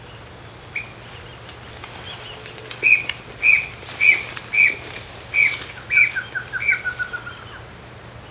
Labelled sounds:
Brown-crested Flycatcher (Myiarchus tyrannulus)
- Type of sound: call, song
- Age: adult
- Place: Taquaral de Goiás, Taquaral de Goiás, Goiás, Brazil
- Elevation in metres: 750
- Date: 2022-03-03 9:27